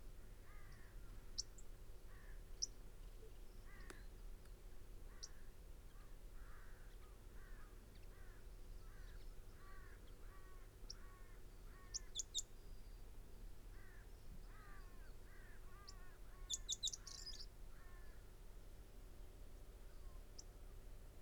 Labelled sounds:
Corn Bunting (Emberiza calandra)
- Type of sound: call, song
- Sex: male
- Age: adult
- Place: Ryedale District, (near Helperthorpe), North Yorkshire, England, United Kingdom
- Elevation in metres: 90
- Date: 2021-03-06 08:12
- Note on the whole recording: Corn bunting call ... song ... dpa 4060s in parabolic to MixPre3 ... not edited ... background noise